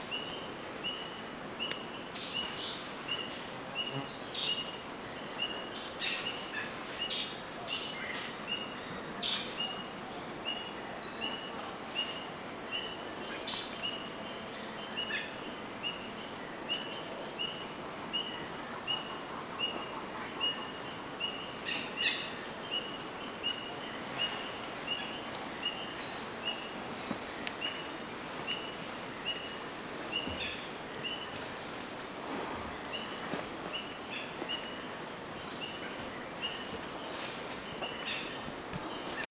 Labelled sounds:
Olive Sunbird (Cyanomitra olivacea)
- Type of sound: call
- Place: Vikongwa camp and general area, Ndundulu, Udzungwa Mts, Tanzania
- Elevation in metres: 1500
- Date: 2018-11-04 14:58